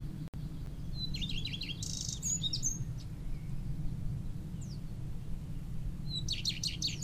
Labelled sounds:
Common Redstart (Phoenicurus phoenicurus)
- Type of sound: song
- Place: Müggelspree-Löcknitzer Wald- und Seengebiet (near Spreenhagen), Brandenburg, Germany
- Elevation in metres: 40
- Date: 2014-04-21 08:35